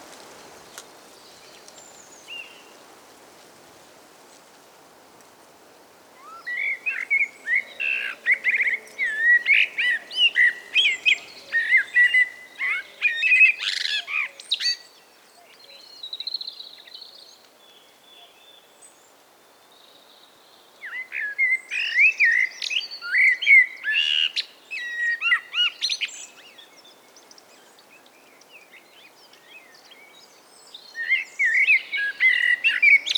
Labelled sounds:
Common Blackbird (Turdus merula)
- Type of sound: song